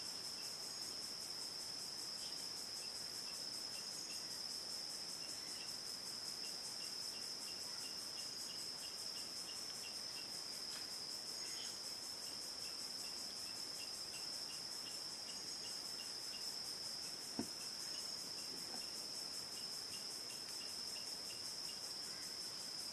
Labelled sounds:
Eared Pygmy Tyrant (Myiornis auricularis)
- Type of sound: call